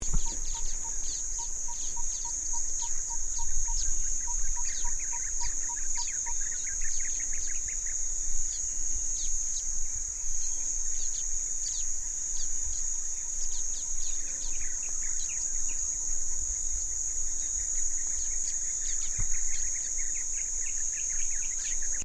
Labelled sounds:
Common Waxbill (Estrilda astrild)
- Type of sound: call
- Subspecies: occidentalis
- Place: Moka-Biao Trail, Bioko Sur, Equatorial Guinea
- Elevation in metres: 1600
- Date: 2014-12-23 08:30
- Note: Obscured by constant hooting of Pogoniulus bilineatus in the background. Foraging in grassy area in secondary Afromontane forest